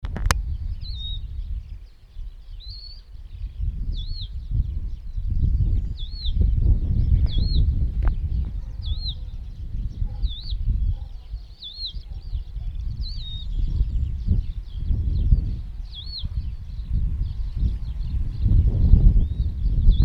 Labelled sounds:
Crested Lark (Galerida cristata)
- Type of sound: subsong
- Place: Gmina Jutrosin (near Szkaradowo), rawicki, wielkopolskie, Poland
- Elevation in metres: 100
- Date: 2019-06-16 08:00